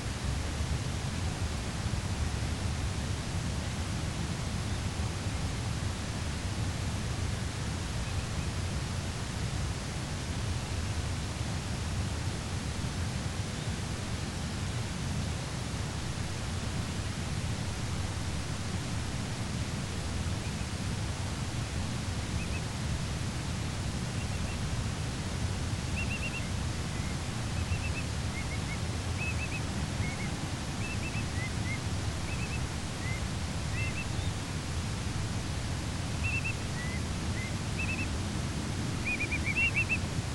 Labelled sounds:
Eurasian Whimbrel (Numenius phaeopus)
- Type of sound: nocturnal flight call